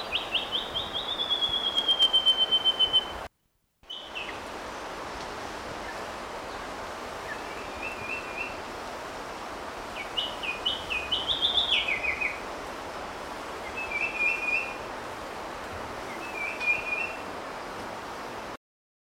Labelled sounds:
Mountain Mouse-warbler (Origma robusta)
- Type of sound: song